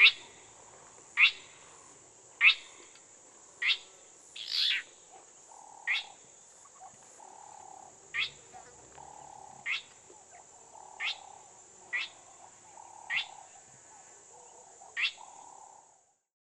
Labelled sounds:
White-tailed Shrike (Lanioturdus torquatus)
- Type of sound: call